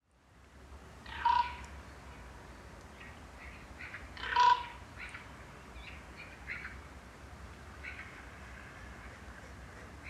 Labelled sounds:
Northern Raven (Corvus corax)
- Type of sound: flight call
- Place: Bådahällan, Umeå Municipality, Västerbotten County, Sweden
- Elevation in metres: 0
- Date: 2023-02-14 15:00